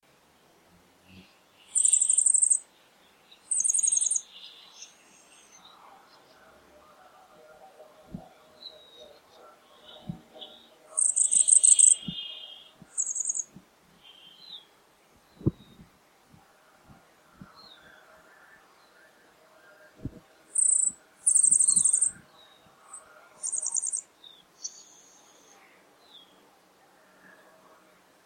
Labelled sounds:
Yellow-faced Grassquit (Tiaris olivaceus)
- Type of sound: song
- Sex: male
- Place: Tegucigalpa, Honduras
- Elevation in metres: 1000
- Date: 2014-08-28 13:00